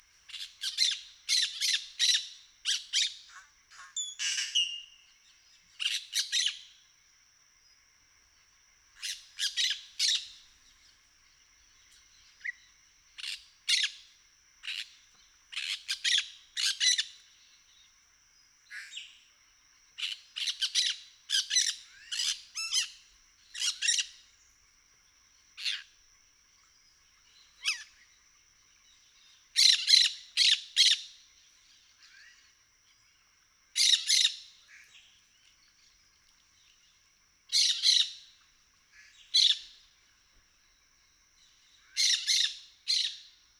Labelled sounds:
Orange-fronted Parakeet (Eupsittula canicularis)
- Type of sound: song
- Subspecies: eburnirostrum
- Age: adult
- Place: Ventanilla, Mazunte, Santa María Tonameca, Oaxaca, Mexico
- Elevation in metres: 60
- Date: 2021-01-12 08:00